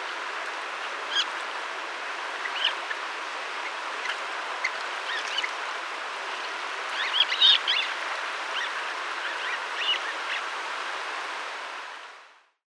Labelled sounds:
Surfbird (Calidris virgata)
- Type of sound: call